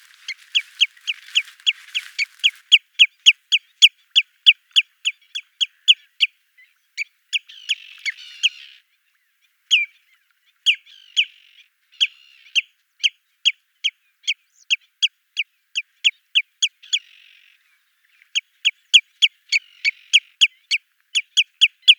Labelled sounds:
Common Redshank (Tringa totanus)
- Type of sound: call, song
- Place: Castiglione della Pescaia, Provincia di Grosseto, Toscana, Italy
- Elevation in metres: 0
- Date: 2015-06-01 09:00